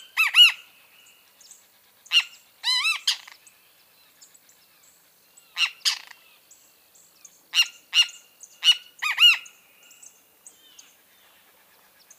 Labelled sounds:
Great Kiskadee (Pitangus sulphuratus)
- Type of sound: call